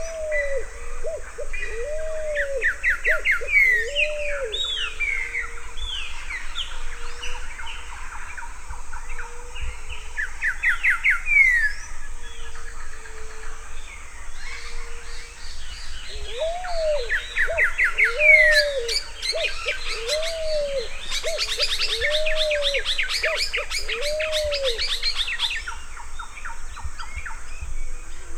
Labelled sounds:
Pale-vented Pigeon (Patagioenas cayennensis)
- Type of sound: song